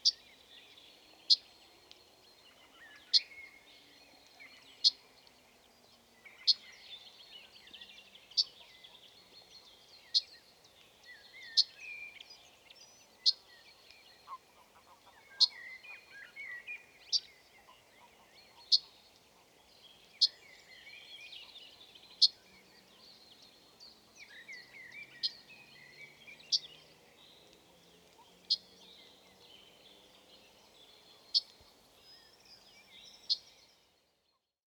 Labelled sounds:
Yellowhammer (Emberiza citrinella)
- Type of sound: call